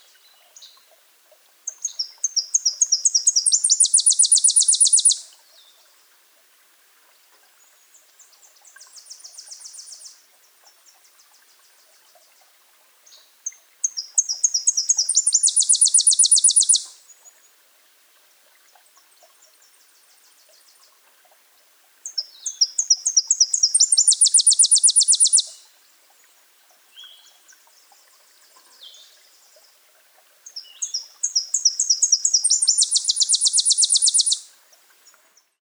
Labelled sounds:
Tennessee Warbler (Leiothlypis peregrina)
- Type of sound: song